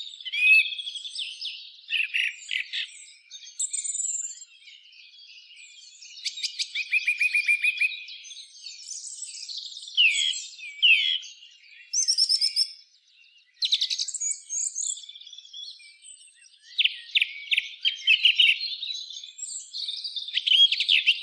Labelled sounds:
Song Thrush (Turdus philomelos)
- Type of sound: song